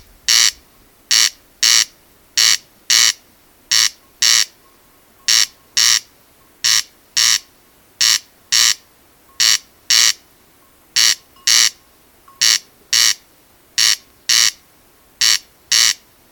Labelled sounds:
Corn Crake (Crex crex)
- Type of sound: song